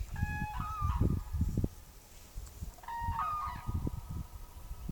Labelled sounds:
Common Crane (Grus grus)
- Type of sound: alarm call
- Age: adult
- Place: Meissen (near Radeburg), Saxony, Germany
- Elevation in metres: 160
- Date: 2022-01-23 08:31